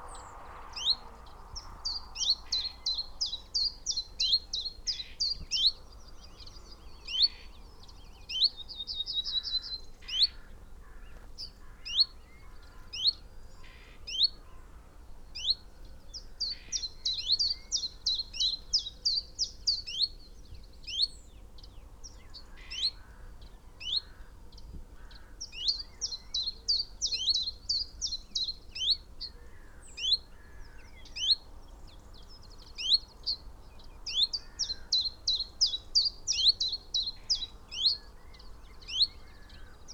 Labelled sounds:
Common Chiffchaff (Phylloscopus collybita)